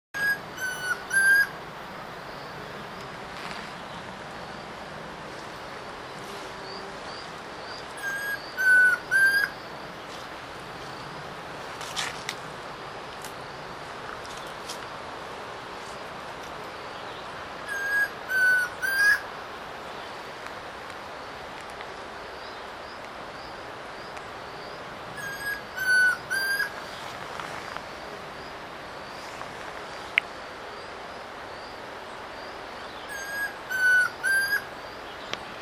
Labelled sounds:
Chestnut-crowned Antpitta (Grallaria ruficapilla)
- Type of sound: song
- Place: Baños de Agua Santa, Cantón Baños, Tungurahua, Ecuador
- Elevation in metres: 2401
- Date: 2016-04-25 8:53
- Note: Screech like sound every few seconds 4/25.8:53am.lowpoint